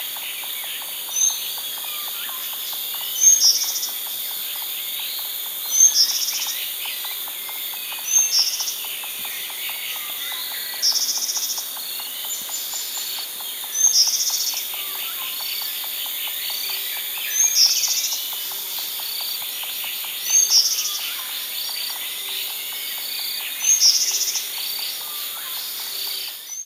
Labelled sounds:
Rufous-chested Flycatcher (Ficedula dumetoria)
- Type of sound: call, subsong
- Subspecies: muelleri
- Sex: male
- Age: adult
- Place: Jenut Muda, Taman Negara Pahang, Malaysia
- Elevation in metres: 80
- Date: 2023-08-29 09:30